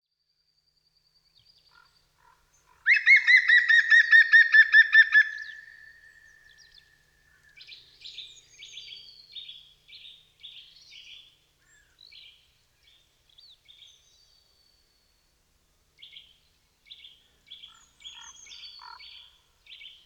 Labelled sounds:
European Green Woodpecker (Picus viridis)
- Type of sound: song
- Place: Kålsö, Mörkö, Södermanland, Sweden
- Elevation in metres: 20
- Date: 2024-03-03 09:59
- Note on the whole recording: SNR: 54 dB(ISO/ITU) Recorded: Area and habitat: A grove of mixed old-growth forest, but mostly deciduous, growing in an area of open fields and woodland. (Kålsö Natural Reserve). Bird observations: A Green Woodpecker heard calling some distance away (approximately 50 metres). A second Green Woodpecker heard at a greater distance. Weather conditions: Partly cloudy. Temperature: 4°C/39.2 °F. Gentle easterly breeze. Sound classification and description: Cramp, S. and Simmons (ed.) (1985) The Birds of the Western Palearctic, Volume 4: Terns to Woodpeckers. Oxford University Press, Oxford; Svensson, L., Mullarney, K. and Zetterström, D. (2009) Collins Bird Guide. HarperCollinsPublishers, London. Other discernable species: